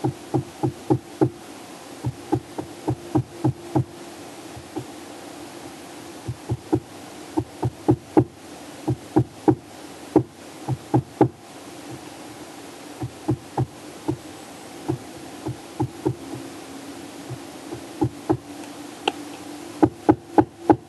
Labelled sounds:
Black Woodpecker (Dryocopus martius)
- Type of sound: drumming